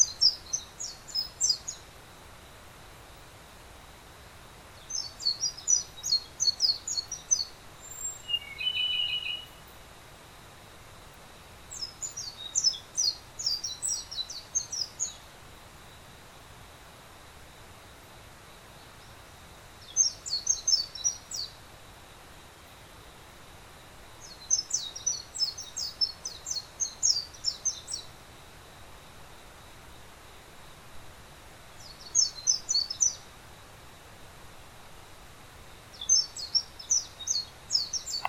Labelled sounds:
Warbling White-eye (Zosterops japonicus)
- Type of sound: song